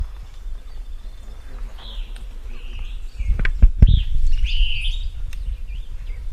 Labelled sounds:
Pacific Elaenia (Myiopagis subplacens)
- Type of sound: call?
- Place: Quebrada Limon, Lambayeque, Peru
- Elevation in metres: 650
- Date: 2006-09-15 08:00
- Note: Don't wooorry!